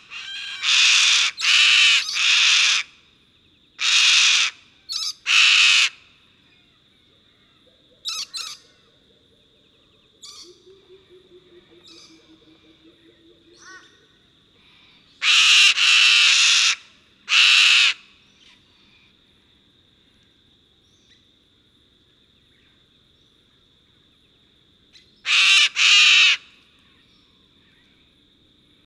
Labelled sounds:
Little Corella (Cacatua sanguinea)
- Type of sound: call
- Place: Lake Broadwater Conservation Area--Wilga campground, Queensland, Australia
- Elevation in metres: 360
- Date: 2016-01-05 06:30
- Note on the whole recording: calls from a small group of birds in tall, fairly dense eucalypt forest not long after dawn. While calling the birds were mostly perched high in the trees, though occasionally moving short distances between trees